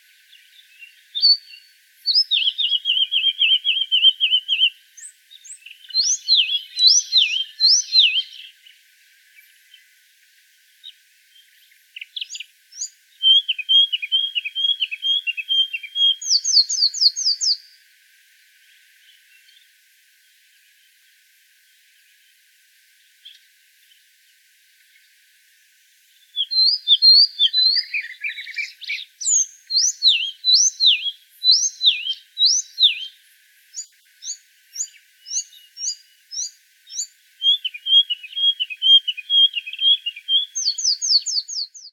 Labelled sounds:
Kalahari Scrub Robin (Cercotrichas paena)
- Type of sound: call